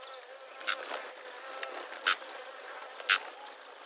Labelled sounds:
Talamanca Hummingbird (Eugenes spectabilis)
- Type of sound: call
- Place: San Gerardo de Dota, Dota, San José Province, Costa Rica
- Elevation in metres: 2200
- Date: 2022-04-11 14:30